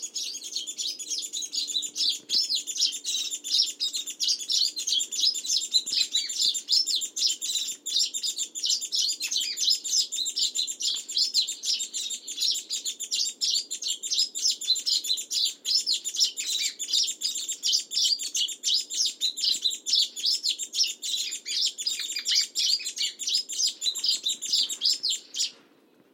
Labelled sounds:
Santa Marta Warbler (Myiothlypis basilica)
- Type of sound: song
- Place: Ciénaga, Magdalena, Colombia
- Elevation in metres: 2600
- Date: 2016-12-17 07:00